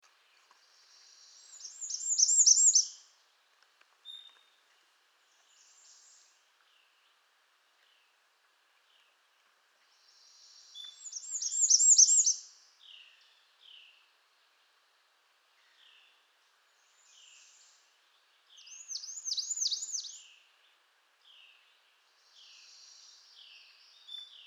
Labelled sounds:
American Redstart (Setophaga ruticilla)
- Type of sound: song
- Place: Pulltite Campground, Ozark National Scenic Riverways, Missouri, United States
- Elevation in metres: 240
- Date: 2023-05-21 13:42